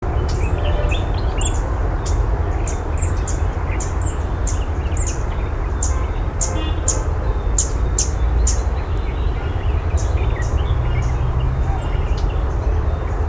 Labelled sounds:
Nilgiri Flowerpecker (Dicaeum concolor)
- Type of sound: flight call
- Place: Bardez (near Calangute), North Goa, Goa, India
- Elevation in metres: 10
- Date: 2014-11-16 11:30